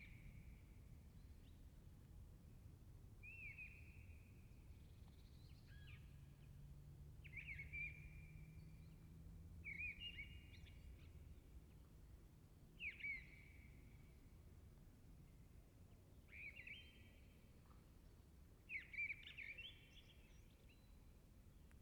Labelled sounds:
Mistle Thrush (Turdus viscivorus)
- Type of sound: song